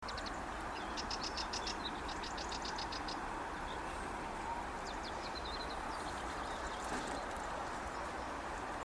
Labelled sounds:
Sardinian Warbler (Curruca melanocephala)
- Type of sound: call
- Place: Sítio de Cabanas, São Vicente, Braga, Braga, Portugal
- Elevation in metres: 150
- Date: 2019-10-11 09:52